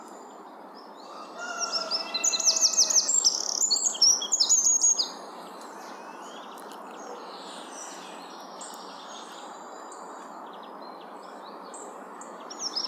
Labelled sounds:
Eurasian Wren (Troglodytes troglodytes)
- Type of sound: song
- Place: Bobingen / Schwettinger -in Bayern, Germany
- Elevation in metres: 516
- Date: 2018-10-13
- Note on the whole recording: in a park in residential area (short walk now) -- ...(with great lawn areas ...very nice vegetables-gardens)...walking on short heading north at the creek SINGOLD. ---- ((in the park area are very nice birds .. the birds are partly day-guests of the 2 km away {not so large} mixed forest)). here: e.g. Erithacus rubecula: 'ticking' call day/time: Saturday13.10.2018...at morning a.m..MEZ place: (( KUSApark-north-µµ3 )) ... [month10!!-year2018-walks-µ] all birds of this park-stroll 13.10.18 hear here . Plus some other walks in October 2018 see here